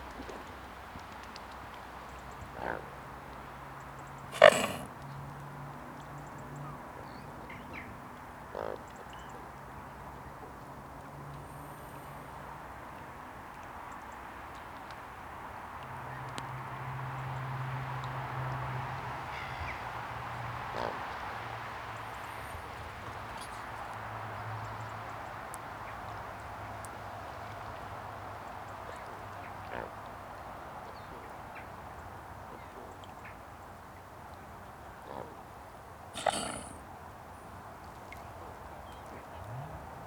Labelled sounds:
Mute Swan (Cygnus olor)
- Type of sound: call